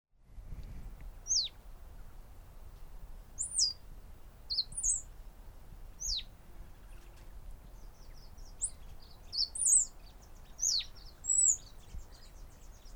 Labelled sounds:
Grey-browed Brushfinch (Arremon assimilis)
- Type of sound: song
- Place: Reserva Yanacocha, Pichincha, Ecuador
- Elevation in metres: 3500
- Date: 2018-06-08 08:17